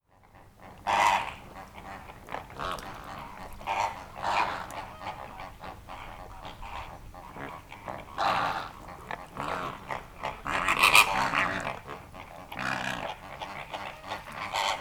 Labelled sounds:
Greater Flamingo (Phoenicopterus roseus)
- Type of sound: call
- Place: Arrondissement d'Arles (near Saintes-Maries-de-la-Mer), Bouches-du-Rhone, Provence-Alpes-Côte d'Azur, France
- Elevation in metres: 0
- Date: 2021-09-13 10:00